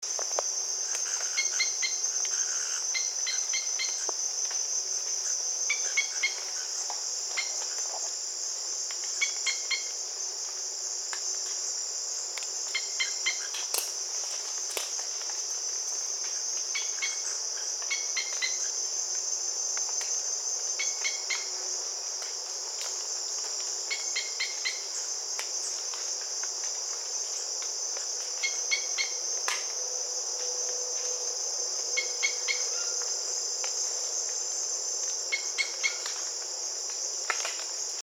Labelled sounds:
Pelzeln's Tody-Tyrant (Hemitriccus inornatus)
- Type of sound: call
- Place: Reserva Biologica da Campina, north of Manaus, Brazil
- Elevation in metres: 80
- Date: 2012-05-19 08:30